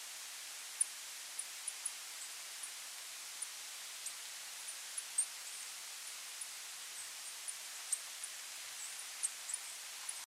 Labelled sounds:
White-browed Conebill (Conirostrum ferrugineiventre)